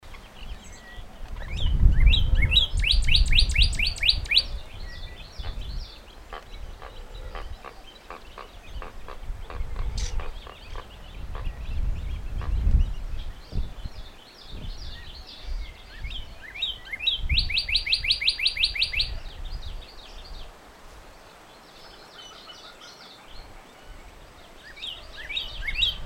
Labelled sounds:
Northern Cardinal (Cardinalis cardinalis)
- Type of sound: song
- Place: Arlington Wildlife Area, Maricopa County, Arizona, United States
- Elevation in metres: 240
- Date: 2014-06-21 17:16